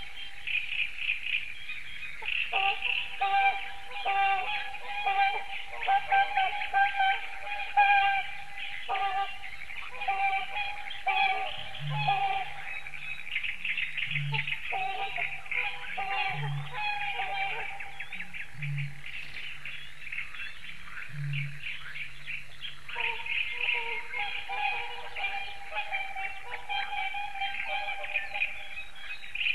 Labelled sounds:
Whooper Swan (Cygnus cygnus)
- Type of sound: call